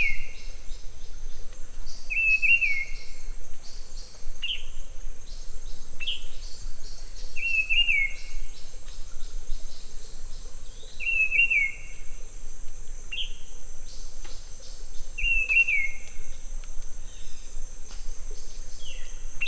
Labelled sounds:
White-breasted Wood Wren (Henicorhina leucosticta)
- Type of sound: song